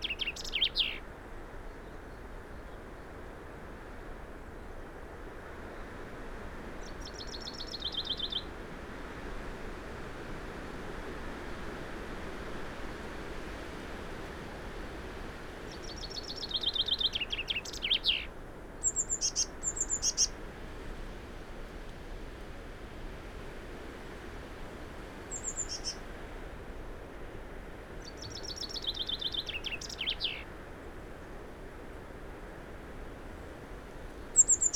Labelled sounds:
Eurasian Blue Tit (Cyanistes caeruleus)
- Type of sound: call